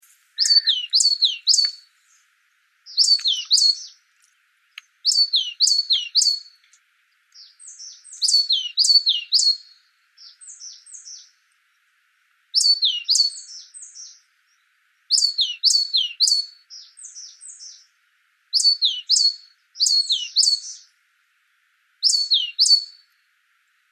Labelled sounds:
Yellow-bellied Tit (Pardaliparus venustulus)
- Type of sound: song
- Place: Longtangshan, Lin'an, Hangzhou Shi, Zhejiang Sheng, China
- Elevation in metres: 700
- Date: 2013-04-30 16:00